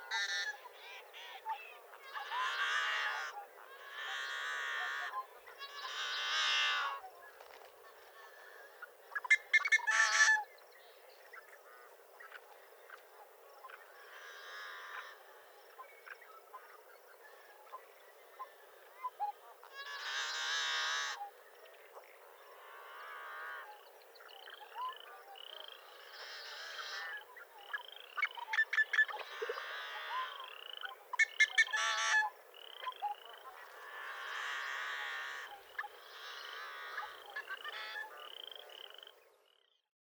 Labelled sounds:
Yellow-headed Blackbird (Xanthocephalus xanthocephalus)